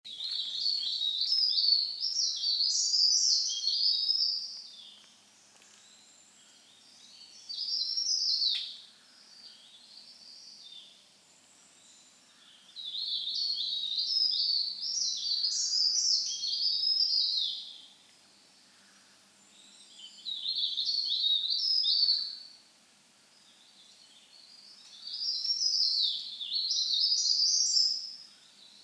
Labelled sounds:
Mountain Leaf Warbler (Phylloscopus trivirgatus)
- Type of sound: song
- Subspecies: kinabaluensis
- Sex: male
- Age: adult
- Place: Ranau District (near Kundasang), Bahagian Pantai Barat, Sabah, Malaysia
- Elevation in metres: 1700
- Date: 2023-08-10 08:14